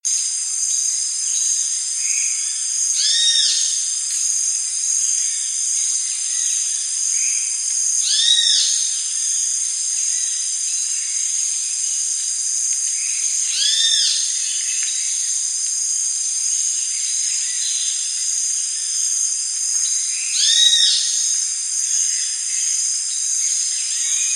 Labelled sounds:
Great Kiskadee (Pitangus sulphuratus)
- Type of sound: call
- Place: La Poudrière, Cayenne, French Guiana
- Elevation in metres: 0
- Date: 2017-12-16 09:00